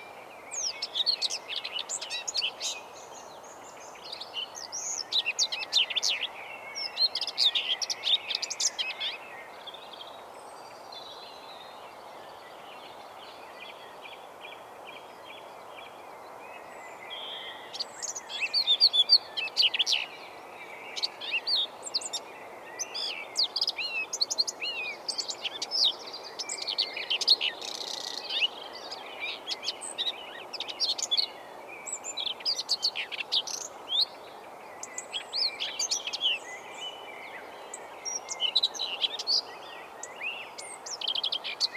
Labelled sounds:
Common Whitethroat (Curruca communis)